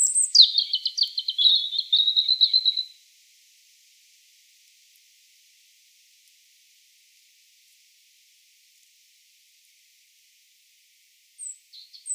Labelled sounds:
European Robin (Erithacus rubecula)
- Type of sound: song